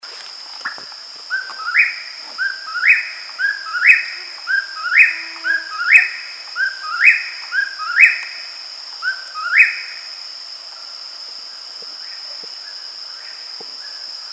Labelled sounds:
Eastern Whip-poor-will (Antrostomus vociferus)
- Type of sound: call, song
- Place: Saint Gabriel, Iberville Par., LA, United States
- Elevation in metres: 20
- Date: 2012-03-14 19:35
- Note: Natural vocalizations from two or three birds in subcanopy of disturbed bottomland deciduous forest. These birds wintered locally, and were seen only when flying between perches